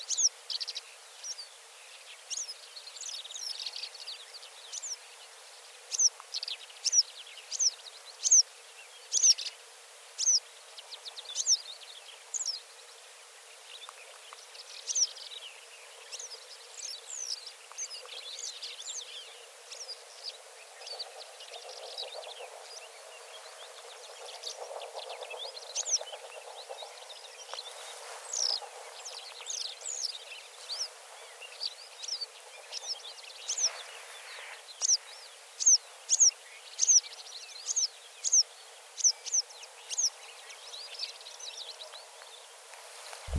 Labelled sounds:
Western Yellow Wagtail (Motacilla flava)